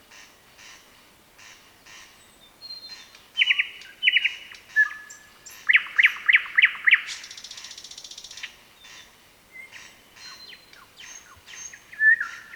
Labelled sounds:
Thrush Nightingale (Luscinia luscinia)
- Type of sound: song